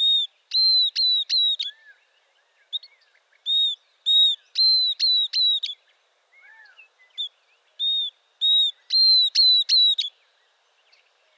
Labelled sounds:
Northern Beardless Tyrannulet (Camptostoma imberbe)
- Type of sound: dawn song